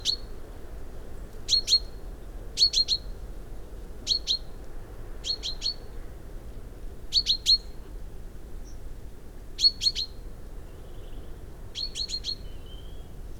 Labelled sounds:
Great Tit (Parus major)
- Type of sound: call
- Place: Ryedale District (near West Lutton), North Yorkshire, England, United Kingdom
- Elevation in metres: 100
- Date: 2018-01-14